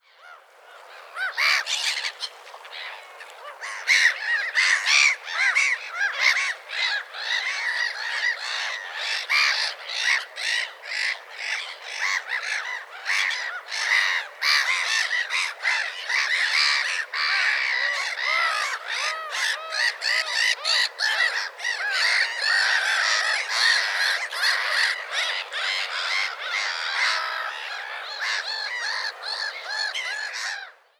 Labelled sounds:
Black-headed Gull (Chroicocephalus ridibundus)
- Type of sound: call, flight call
- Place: Tychy, Tychy, śląskie, Poland
- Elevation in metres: 260
- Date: 2019-03-17 11:00
- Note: City park with ponds. Birds competing for food. High pass filter 500 Hz. ZOOM H1n